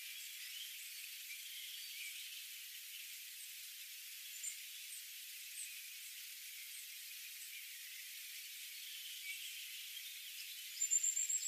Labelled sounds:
Common Firecrest (Regulus ignicapilla)